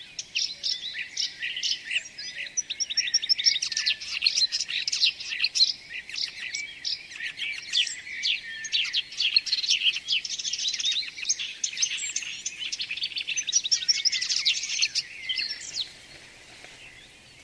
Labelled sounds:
Marsh Warbler (Acrocephalus palustris)